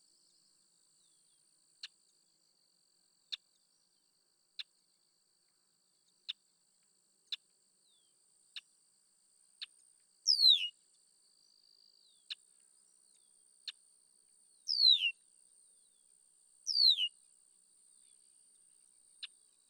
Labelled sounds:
Red-winged Blackbird (Agelaius phoeniceus)
- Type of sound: call